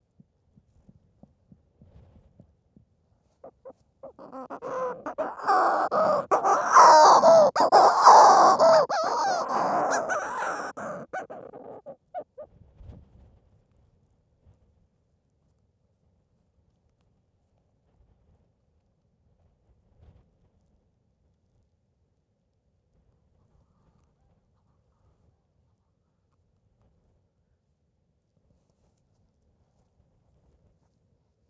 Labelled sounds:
Manx Shearwater (Puffinus puffinus)
- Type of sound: call
- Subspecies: puffinus
- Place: Skokholm Island, Pembrokeshire, Wales, United Kingdom
- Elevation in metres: 30
- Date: 2016-05-17 22:30
- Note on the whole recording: call inside burrow, very close; mic placed in burrow under guidance of warden